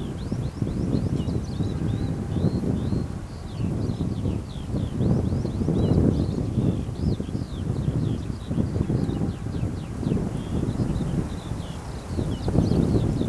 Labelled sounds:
Eurasian Skylark (Alauda arvensis)
- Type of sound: song